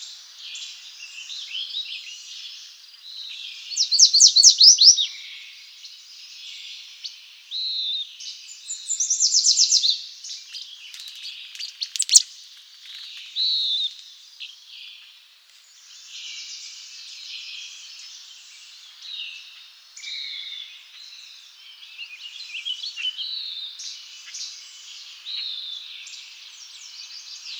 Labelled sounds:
Least Flycatcher (Empidonax minimus)